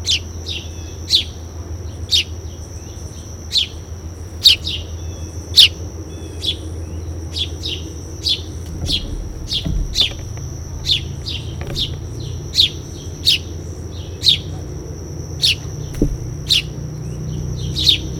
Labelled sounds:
House Sparrow (Passer domesticus)